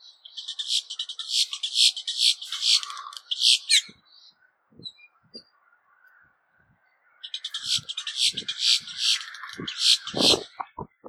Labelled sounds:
Boat-tailed Grackle (Quiscalus major)
- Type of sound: song
- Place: Metairie, Jefferson Parish, Louisiana, United States
- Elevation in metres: 0
- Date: 2019-02-25 10:34